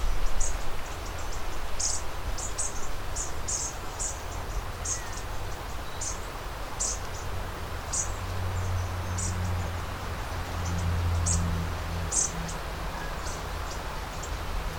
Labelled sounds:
American Bushtit (Psaltriparus minimus)
- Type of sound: call